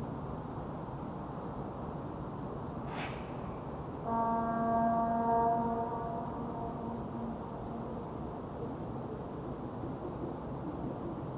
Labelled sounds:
Ural Owl (Strix uralensis)
- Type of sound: call